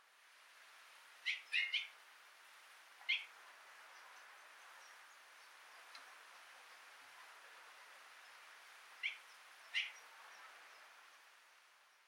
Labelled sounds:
White-throated Swallow (Hirundo albigularis)
- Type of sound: call
- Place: Abrahamskraal, West Coast NP, Western Cape, South Africa
- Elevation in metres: 0
- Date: 2016-11-06 11:00
- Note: Adult calling near nest, inside a bird hide